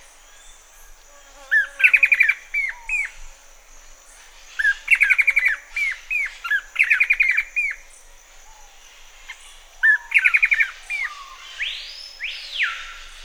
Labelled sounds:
Blackish Antbird (Cercomacroides nigrescens)
- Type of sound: song